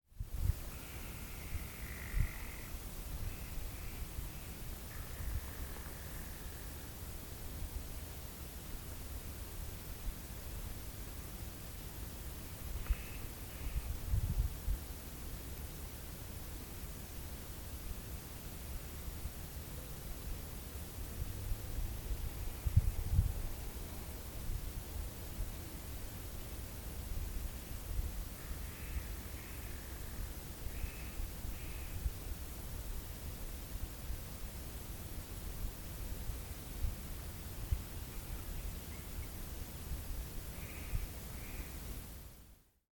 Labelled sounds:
Spotted Nutcracker (Nucifraga caryocatactes)
- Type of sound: call
- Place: Combatechère, Charvensod, Valle d'Aosta, Italy
- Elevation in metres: 1800
- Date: 2020-11-28 10:54
- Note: Recorded using audiomoth